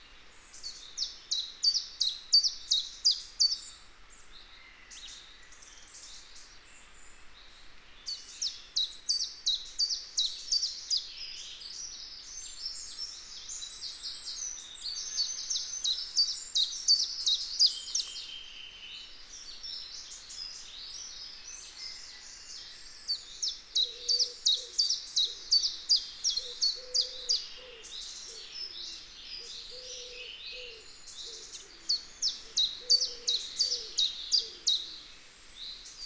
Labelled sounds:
Common Chiffchaff (Phylloscopus collybita)
- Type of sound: song